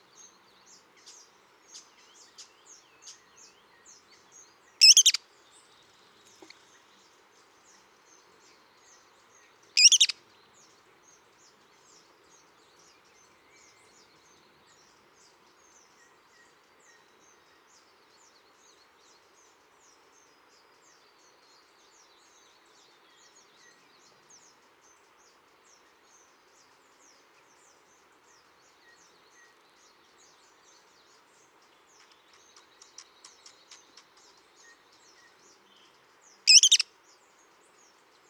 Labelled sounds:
Serra do Mar Tyrannulet (Phylloscartes difficilis)
- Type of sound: song